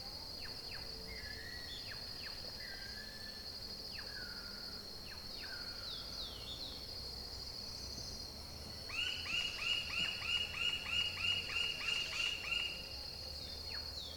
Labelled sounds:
Helmeted Woodpecker (Celeus galeatus)
- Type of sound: song